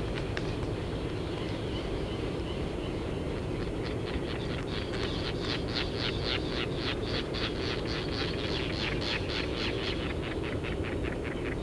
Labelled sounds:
White Tern (Gygis alba)
- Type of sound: call